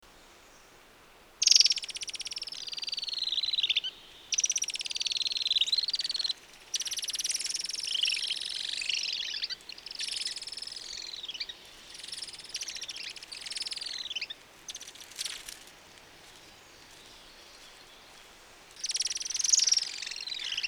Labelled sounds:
White-striped Woodcreeper (Lepidocolaptes leucogaster)
- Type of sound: song
- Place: San Jose del Pacifico, Oaxaca, Mexico
- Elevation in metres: 2600
- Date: 2015-03-29 10:00
- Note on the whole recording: agitated song from a pair of birds given in response to playback. While vocalizing the birds were moving high in tall pine trees in open pine forest without much understory